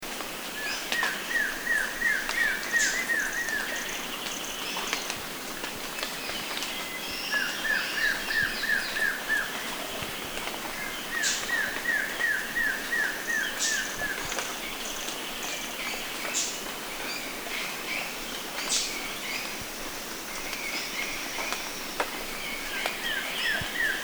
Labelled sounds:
White-bearded Antshrike (Biatas nigropectus)
- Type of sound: canto
- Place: Trilha dos Tucanos, Tapirai, São Paulo, Brazil
- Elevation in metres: 730
- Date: 2016-05-16 08:05
- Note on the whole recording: habitat:Mata Atlântica; recorder:Sony PCM-M10; microphone:Sennheiser ME-066; volume setting:7.; weather:Nublado